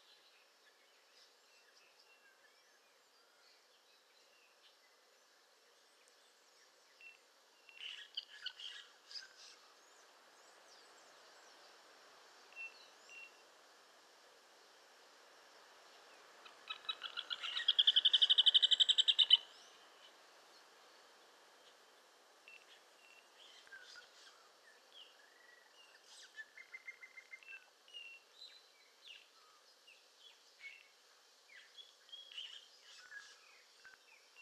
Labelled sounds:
Rufous Hornero (Furnarius rufus)